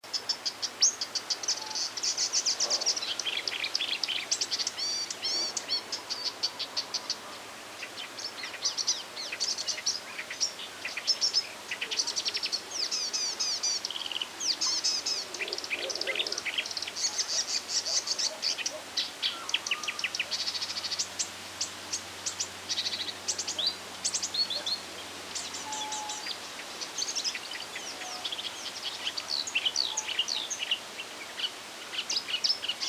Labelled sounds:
Marsh Warbler (Acrocephalus palustris)
- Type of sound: song
- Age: adult
- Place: Deichvorland Rheinbogen Flittard, Germany
- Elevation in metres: 40
- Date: 2021-06-27 11:19
- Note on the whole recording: Two birds audible. Reeds and shrubs close to the river